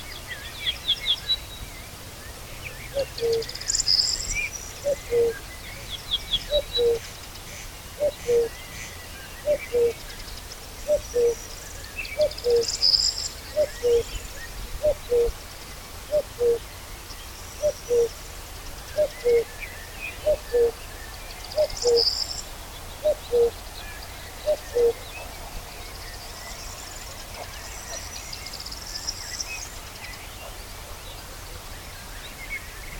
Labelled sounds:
Common Cuckoo (Cuculus canorus)
- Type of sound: song